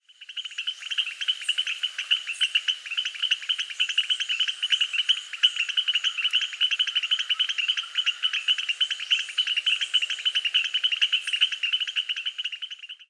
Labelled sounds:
Garman's thin-toed frog (Leptodactylus validus)
- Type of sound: advertisement call, chorus
- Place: Parrot Hall, Tobago, Trinidad & Tobago
- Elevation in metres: 30
- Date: 2019-01-03 10:08